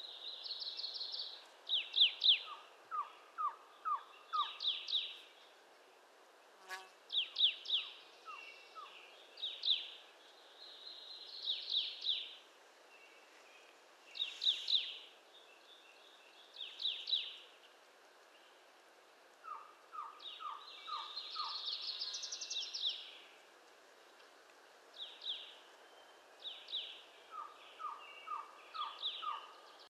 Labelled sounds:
Olive Warbler (Peucedramus taeniatus)